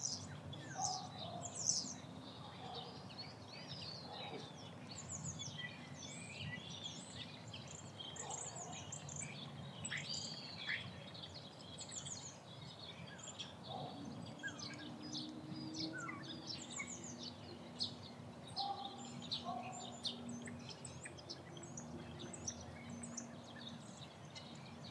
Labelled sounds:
Common Starling (Sturnus vulgaris)